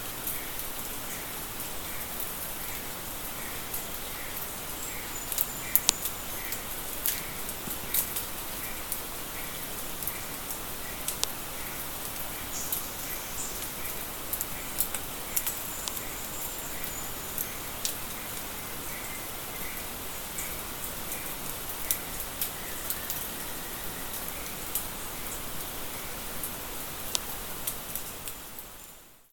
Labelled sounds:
Tawny-breasted Tinamou (Nothocercus julius)
- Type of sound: song